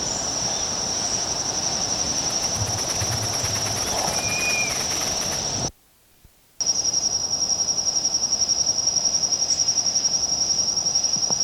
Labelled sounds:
Scaled Fruiteater (Ampelioides tschudii)
- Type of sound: song